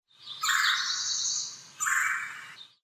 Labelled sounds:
Red-bellied Woodpecker (Melanerpes carolinus)
- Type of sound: call
- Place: Oneida Lake, NY, United States
- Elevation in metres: 50
- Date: 2008-06-13